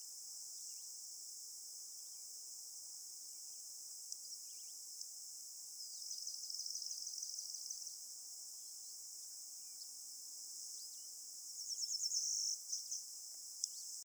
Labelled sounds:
Blue-winged Warbler (Vermivora cyanoptera)
- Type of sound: song